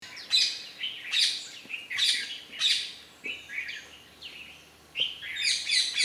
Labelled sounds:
Rose-ringed Parakeet (Psittacula krameri)
- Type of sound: call
- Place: Gir National Park, Gujarat, India
- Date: 2010-12-21 17:24